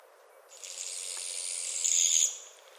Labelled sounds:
Greater Sooty Owl (Tyto tenebricosa)
- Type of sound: call
- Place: Near Yabogema, Ibele trail, Papua, Indonesia
- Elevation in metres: 2700
- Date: 2017-10-03 04:00